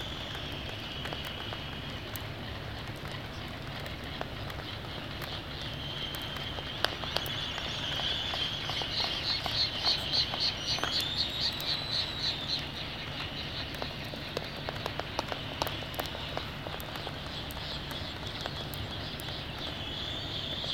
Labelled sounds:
Laysan Albatross (Phoebastria immutabilis)